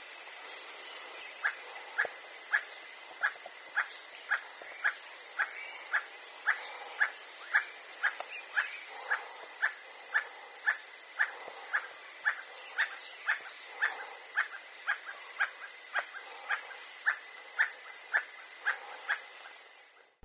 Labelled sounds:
Emerald Toucanet (Aulacorhynchus prasinus)
- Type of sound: call